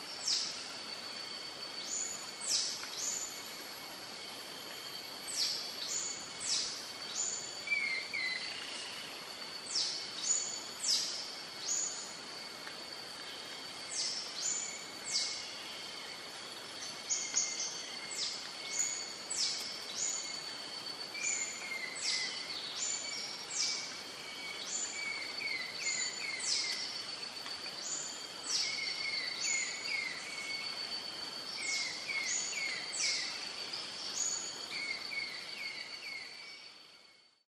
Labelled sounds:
Yellow-throated Bush Tanager (Chlorospingus flavigularis)
- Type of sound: song